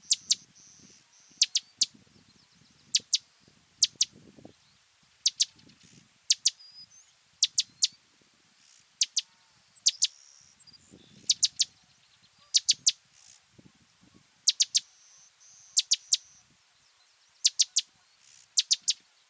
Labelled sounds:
Sedge Wren (Cistothorus stellaris)
- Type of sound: call